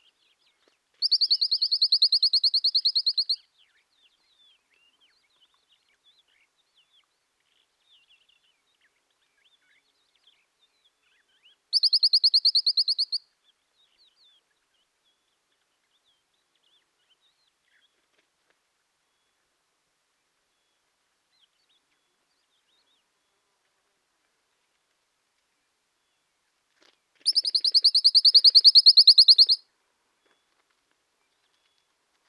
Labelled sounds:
Pleske's Ground Jay (Podoces pleskei)